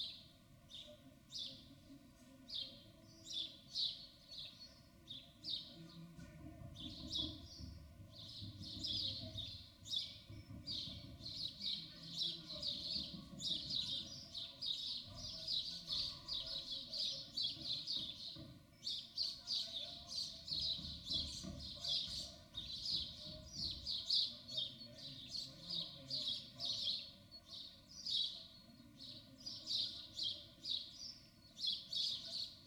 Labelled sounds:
House Sparrow (Passer domesticus)